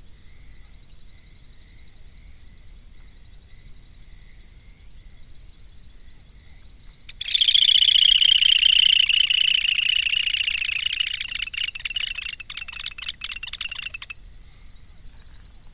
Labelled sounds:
Krattrikse (Laterallus viridis)
- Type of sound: ID certainty 100%. (Archiv. tape 357 side B track 7 seq. C)